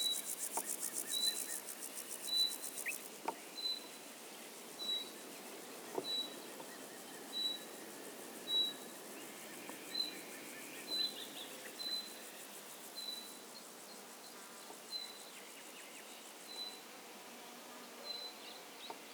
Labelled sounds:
Common Nightingale (Luscinia megarhynchos)
- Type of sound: call